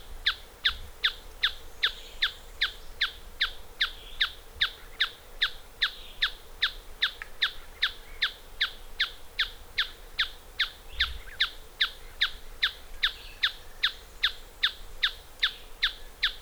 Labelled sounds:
Planalto Tapaculo (Scytalopus pachecoi)
- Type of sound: song